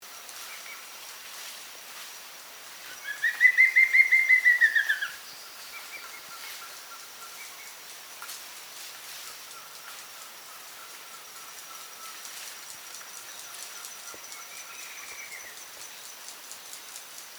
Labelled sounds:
Spot-breasted Antvireo (Dysithamnus stictothorax)
- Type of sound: song
- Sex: male
- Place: 4x4 Trail, Reserva Ecológica de Guapiaçu, RJ, Brazil
- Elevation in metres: 190
- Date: 2017-09-09 08:30
- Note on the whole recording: Singing from a large tree in mature Atlantic rain forest, about 40ft from me. Response to playback